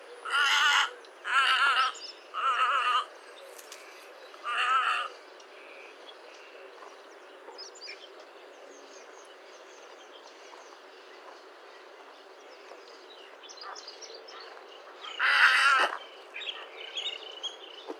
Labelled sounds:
Little Egret (Egretta garzetta)
- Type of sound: alarm call, flight call
- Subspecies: garzetta
- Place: San Tin Fishponds, New Territories, Hong Kong, China
- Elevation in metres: 10
- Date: 2020-11-19 09:00
- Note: Flushed bird. Normalised, 8dB NR, 24dB HP 500Hz